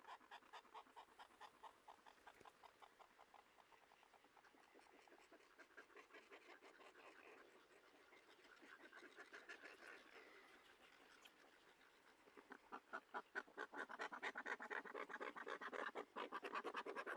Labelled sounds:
Antarctic Petrel (Thalassoica antarctica)